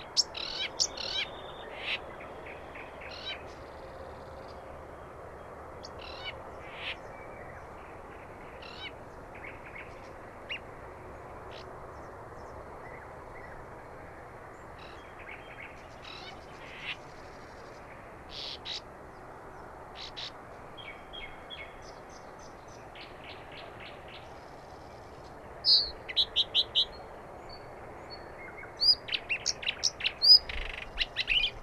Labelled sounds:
Marsh Warbler (Acrocephalus palustris)
- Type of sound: song